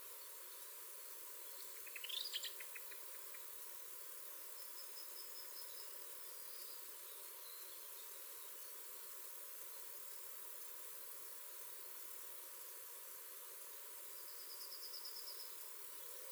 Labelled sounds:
Eurasian Blackcap (Sylvia atricapilla)
- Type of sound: song
- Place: Bobingen / Schwettinger -in Bayern, Germany
- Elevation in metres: 516
- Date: 2018-07-20
- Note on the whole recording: at a little heath with trees and bushes ...recorded with a cheap chinese audio-spystick, that was fastened there, at a chain-link fence of a afforest area, ....20 cm above ground ... "...so at this place are quite loud to hear various grasshoppers : ...mainly e.g.: upland green grasshopper [Tettigonia cantans] -- & : meadow grasshopper [Pseudochorthippus parallelus, syn.: Chorthippus parallelus] .. grasshoppers: perhaps to the two grasshoppers additive: 'great green bush cricket [Tettigonia viridissima]', too [!!?]. .. -sound was trapped- .. for 3 days --Wednesday 18.07. - Saturday 21.07.2018 -- place: (( KUSApoleWOIDsanktuAT037 )) . -....(( SANKTU-Hege!! )) date/time now: Friday 20.07.2018 at 4 am MEZ - ...till 2 p.m. MEZ .. 20.07.2018 . the analyze of these birds, so isn't shure...cause all NOT SEEN ! here: -- the bird is singing also some modified motifs: .. ..... & subsong like -- grashoppers now: are showing this morning first short activty time now: in the morning background noise can be some times: traffic noise & plane & rodent & rattl of the fence . ... all birds of this timer-session ---heath 07.2018--- see here . ... hearing the sound: regulate volume not too loud .... ... plus my former recordings at this place - heath -are here